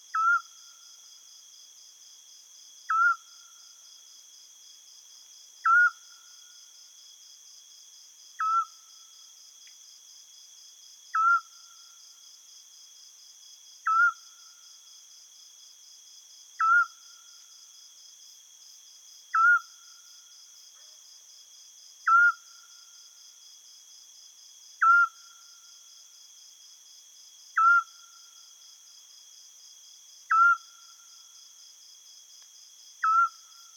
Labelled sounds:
Eurasian Scops Owl (Otus scops)
- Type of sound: song